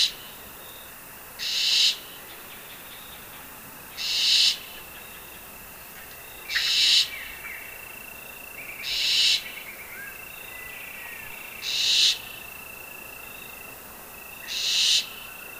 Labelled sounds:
Great Horned Owl (Bubo virginianus)
- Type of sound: call